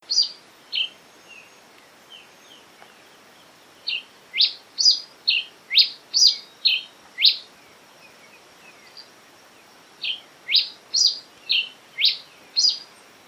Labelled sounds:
Grey Pileated Finch (Coryphospingus pileatus)
- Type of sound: song
- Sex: male
- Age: adult
- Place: Botumirim, Minas Gerais, Brazil
- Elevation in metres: 950
- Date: 2020-01-14 5:49